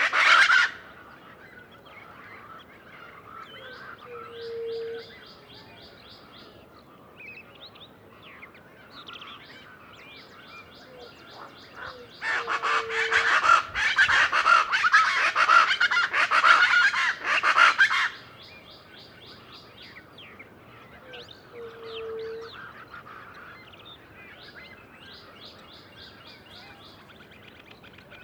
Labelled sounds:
Plain Chachalaca (Ortalis vetula)